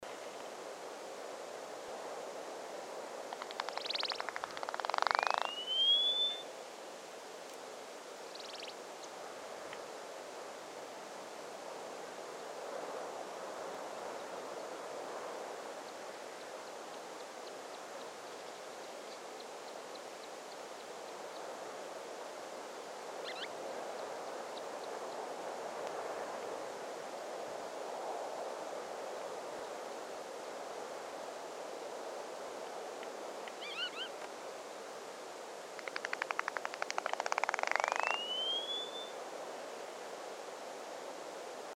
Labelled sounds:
Cape Clapper Lark (Mirafra apiata)
- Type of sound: song
- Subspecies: apiata
- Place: Breede River DC, Cape Winelands, Western Cape, South Africa
- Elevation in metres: 950
- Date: 2019-10-22 07:50